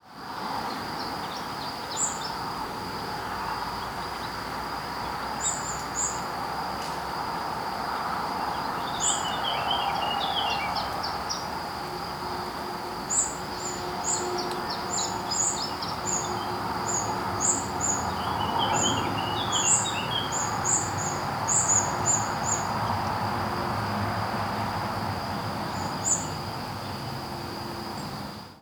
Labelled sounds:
Hawfinch (Coccothraustes coccothraustes)
- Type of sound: call
- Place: Ribeira da Assêca - Ponte São Domingos, Tavira, Faro, Portugal
- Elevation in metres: 10
- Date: 2022-07-11 08:04